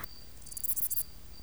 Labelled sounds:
Zapatero's Saddle Bush-cricket (Albarracinia zapaterii)
- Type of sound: calling song
- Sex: male
- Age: adult
- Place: Teruel, Sierra de Penaroya, Spain
- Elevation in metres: 1900
- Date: 1980-10-03
- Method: studio recording
- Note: Filename: edza8015_125.wav; light: position-detection lamp; tape no.: R80-6